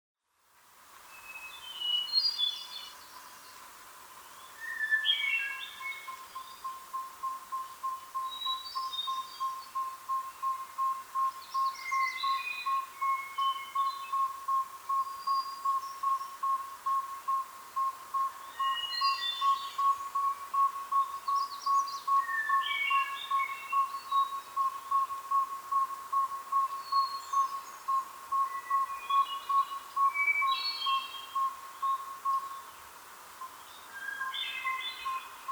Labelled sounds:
Northern Saw-whet Owl (Aegolius acadicus)
- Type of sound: song
- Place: Cutler Coast Unit Preserve, Cutler, Washington County, Maine, United States
- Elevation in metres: 30
- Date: 2012-05-21 17:57